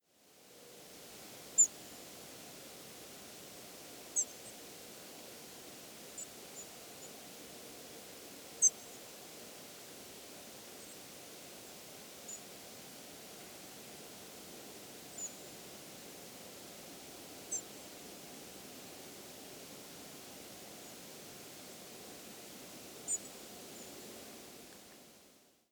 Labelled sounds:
European Robin (Erithacus rubecula)
- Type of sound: nocturnal flight call
- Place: Tarnos, Landes, Nouvelle-Aquitaine, France
- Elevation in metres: 40
- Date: 2020-09-27 01:16
- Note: nocturnal migrating flock as is often the case Filters used : high pass filter : 2000 kHz - 12 dB, amplify : 15dB, fade in, fade out